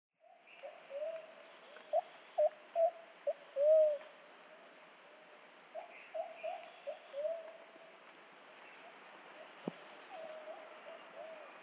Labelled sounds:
Plumbeous Pigeon (Patagioenas plumbea)
- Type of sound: song
- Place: São Sebastião, São Sebastião, São Paulo, Brazil
- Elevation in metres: 480
- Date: 2013-07-26 11:30